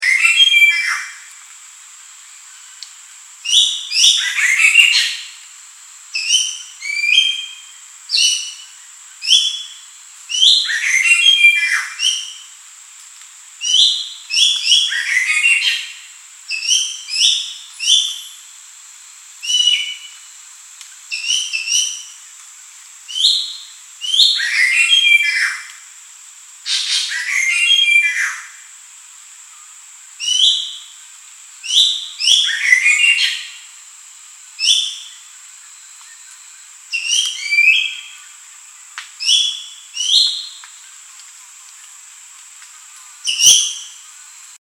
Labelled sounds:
Crow-billed Drongo (Dicrurus annectens)
- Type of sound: call
- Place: Cuc Phuong National Park, Nho Quan District, Ninh Binh province, Vietnam
- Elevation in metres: 300
- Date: 2019-06-12 16:00
- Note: Recorded using Song Meter 4 bioacoustic recorder